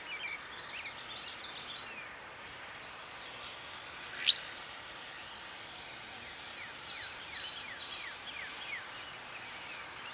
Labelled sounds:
Willow Flycatcher (Empidonax traillii)
- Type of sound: song